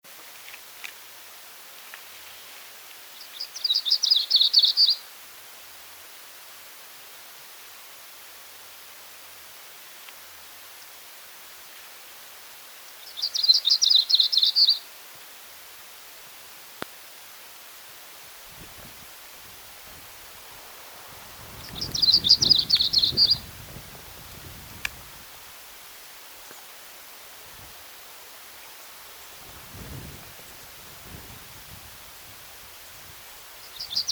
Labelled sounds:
Black-throated Grey Warbler (Setophaga nigrescens)
- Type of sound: song
- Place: Lovell Canyon, Clark County, Nevada, United States
- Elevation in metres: 1700
- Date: 2018-05-14 10:30